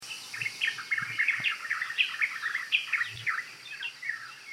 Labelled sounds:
White-browed Bulbul (Pycnonotus luteolus)
- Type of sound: song
- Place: Pale-Velsao, Goa, India
- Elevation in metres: 10
- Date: 2020-05-07 07:45